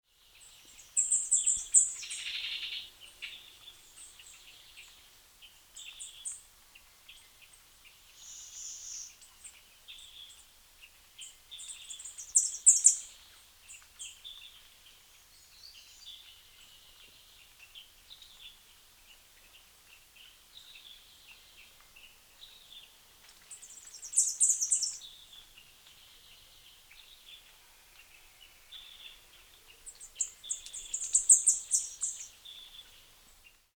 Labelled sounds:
Spectacled Tetraka (Xanthomixis zosterops)
- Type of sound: call
- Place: Andasibe, Perinet, Toamasina, Madagascar
- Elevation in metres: 950
- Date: 2019-08-27